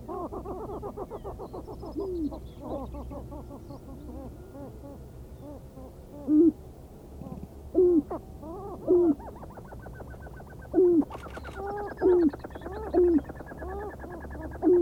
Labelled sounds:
Sharp-tailed Grouse (Tympanuchus phasianellus)